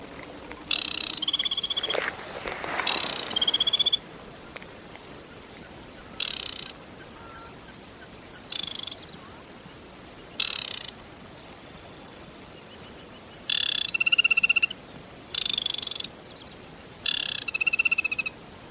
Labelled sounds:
Aquatic Warbler (Acrocephalus paludicola)
- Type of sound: song
- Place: Biebrza Marshes, Poland
- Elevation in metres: 80
- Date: 2007-05-18